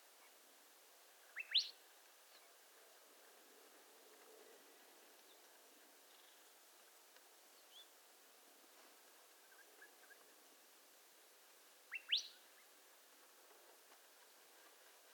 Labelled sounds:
Curve-billed Thrasher (Toxostoma curvirostre)
- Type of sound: call